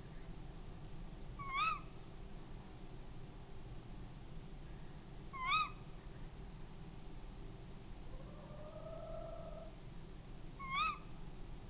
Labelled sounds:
Tawny Owl (Strix aluco)